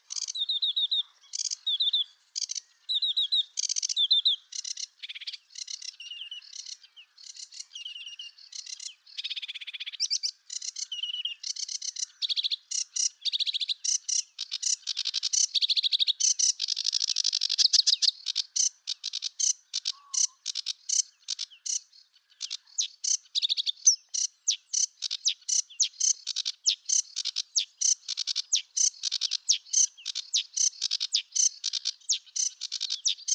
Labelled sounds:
Sedge Warbler (Acrocephalus schoenobaenus)
- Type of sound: song